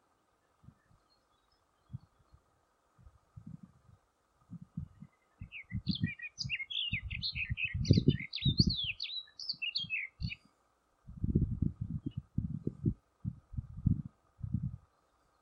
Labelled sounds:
Barred Warbler (Curruca nisoria)
- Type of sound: song